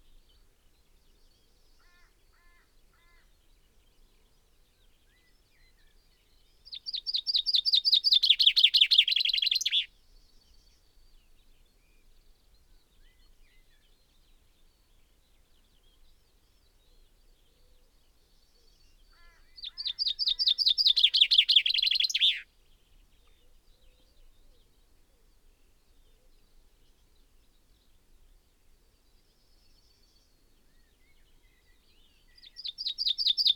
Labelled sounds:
Common Chaffinch (Fringilla coelebs)
- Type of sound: song